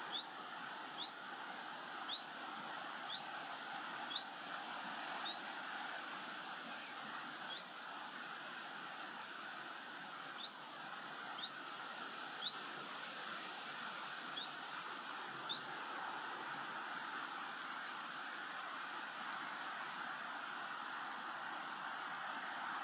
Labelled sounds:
Common Chiffchaff (Phylloscopus collybita)
- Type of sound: call